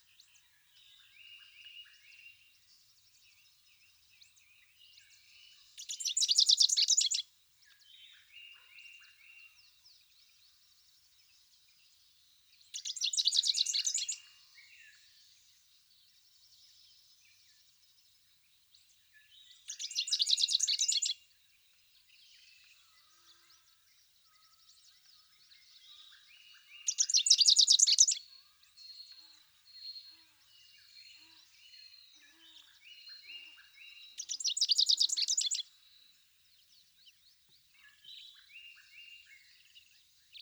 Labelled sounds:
Rufous-crowned Sparrow (Aimophila ruficeps)
- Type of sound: song